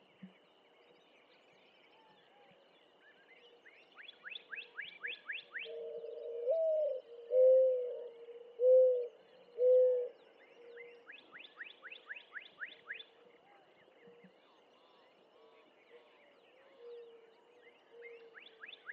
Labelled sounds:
Mourning Dove (Zenaida macroura)
- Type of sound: song